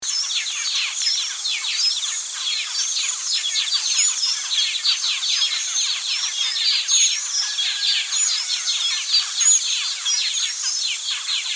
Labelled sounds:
Taveta Weaver (Ploceus castaneiceps)
- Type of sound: call
- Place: Lake Duluti, Arusha, Arusha Region, Tanzania
- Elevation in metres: 1300
- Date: 2017-11-10 15:16